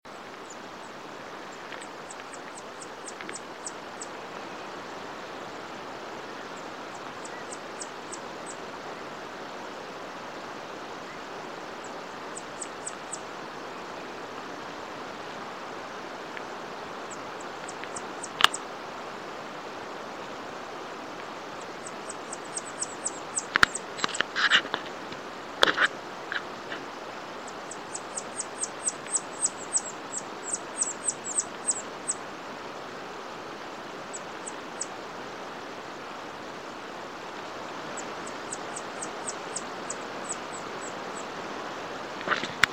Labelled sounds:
Masked Mountain Tanager (Tephrophilus wetmorei)
- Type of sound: call
- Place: above Papallacta Hot Springs, Ecuador
- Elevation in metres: 3500
- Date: 2009-12-27 9:20